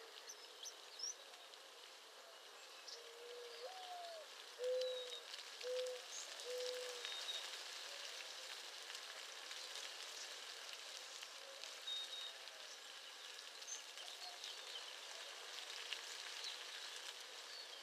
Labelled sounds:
Ruby-crowned Kinglet (Corthylio calendula)